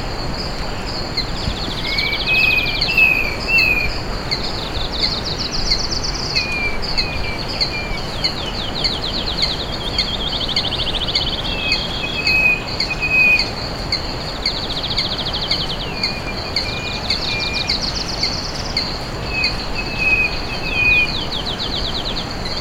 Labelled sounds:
Forest Rock Thrush (Monticola sharpei)
- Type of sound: song